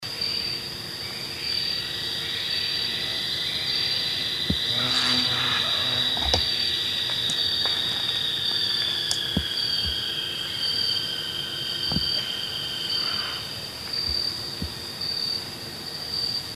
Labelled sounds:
Santa Marta Tapaculo (Scytalopus sanctaemartae)
- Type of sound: song, complete song
- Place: Magdalena: San Lorenzo ridge, Sierra Nevada de Santa Marta, Colombia
- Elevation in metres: 1800
- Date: 2007-02-07 16:57